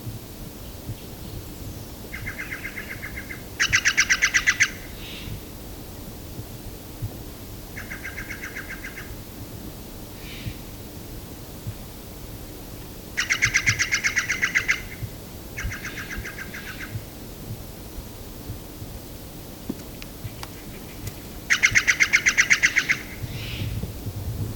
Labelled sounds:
Steller's Jay (Cyanocitta stelleri)
- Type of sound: call
- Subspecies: macrolopha
- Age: adult
- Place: Summerhaven, Mount Lemmon, Pima County, Arizona, United States
- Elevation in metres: 2400
- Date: 2021-02-22 09:00
- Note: Normalized. Vocalizing while foraging on the ground under mixed pine habitat, mostly ponderosa. Subspecies ID'd by white facial markings and location